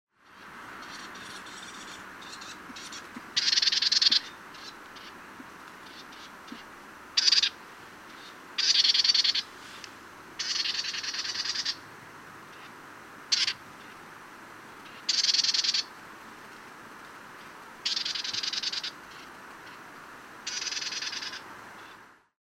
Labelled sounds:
Desert Whitethroat (Curruca minula)
- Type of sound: call
- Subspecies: margelanica
- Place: Desert south of Golmud, Qinghai, China
- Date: 2019-07-17 14:30